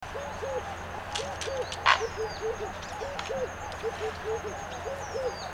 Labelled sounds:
Black-headed Heron (Ardea melanocephala)
- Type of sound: call
- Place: Gibe Gorge, Ethiopia
- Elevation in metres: 1600
- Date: 2015-01-12 08:00